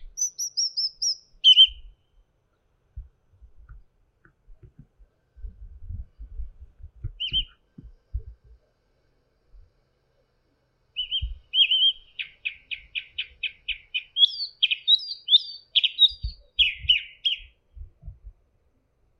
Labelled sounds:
Patagonian Mockingbird (Mimus patagonicus)